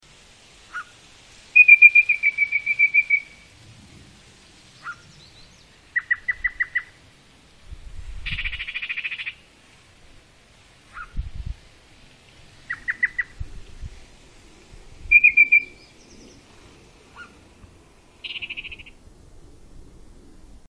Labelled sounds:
Yellow-breasted Chat (Icteria virens)
- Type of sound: song
- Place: Tolman Badlands, Alberta, Canada
- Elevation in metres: 700
- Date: 2014-06-24 19:30